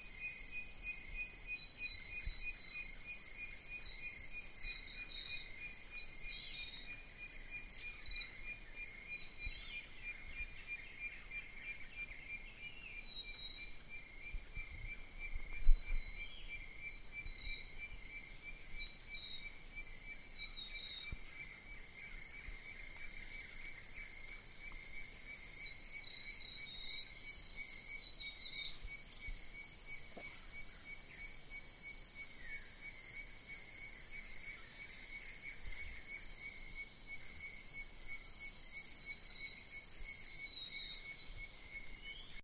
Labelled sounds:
White-bellied Robin-Chat (Cossyphicula roberti)
- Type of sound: song